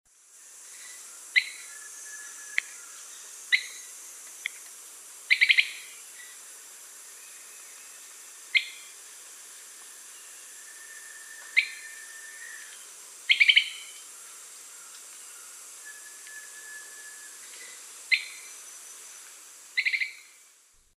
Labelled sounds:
White-eyed Tody-Tyrant (Hemitriccus zosterops)
- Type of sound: call, song
- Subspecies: zosterops
- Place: Sucumbíos: 'Sacha Lodge', n bank Río Napo, Ecuador
- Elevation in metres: 220